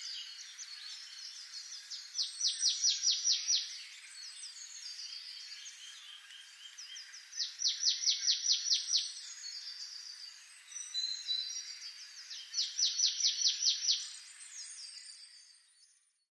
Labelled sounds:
Marsh Tit (Poecile palustris)